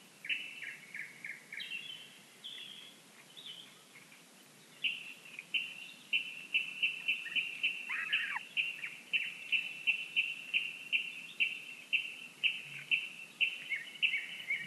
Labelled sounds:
Water Rail (Rallus aquaticus)
- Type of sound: song